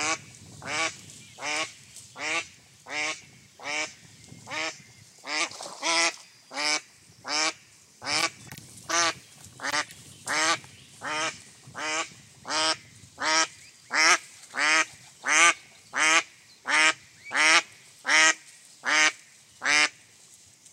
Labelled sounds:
Mallard (Anas platyrhynchos)